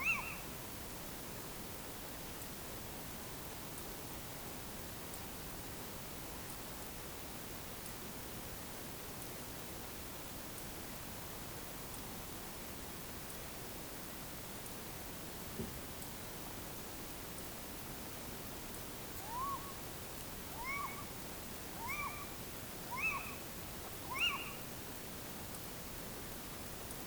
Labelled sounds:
Little Owl (Athene noctua)